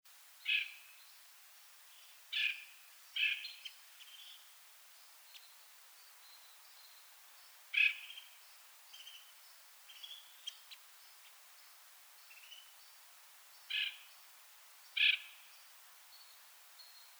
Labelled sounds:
White-breasted Nuthatch (Sitta carolinensis)
- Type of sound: call
- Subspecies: alexandrae
- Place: La Corona Arriba, Sierra San Pedro Martir, Baja California, Mexico
- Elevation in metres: 2500
- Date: 2012-08-17 06:19
- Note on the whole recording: Individual No 2, 2nd recording on this date